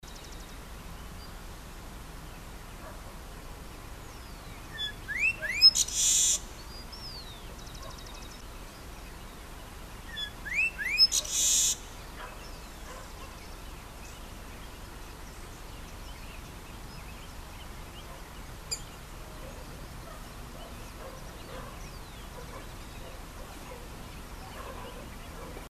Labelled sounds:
Peruvian Meadowlark (Leistes bellicosus)
- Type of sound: song
- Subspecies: bellicosa
- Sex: male
- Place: Provincia de Cañar, Ecuador
- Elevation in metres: 2600
- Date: 2017-01-01 07:00